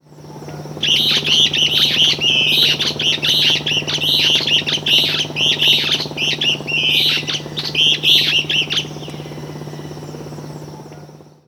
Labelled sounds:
Yellow-bellied Elaenia (Elaenia flavogaster)
- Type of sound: song
- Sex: female, male
- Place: Bairro do Guaraú, Peruíbe, São Paulo State, Brazil
- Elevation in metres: 0
- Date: 2008-11-13 09:00
- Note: Male and female after play-back, on the vegetation of the beach near the forest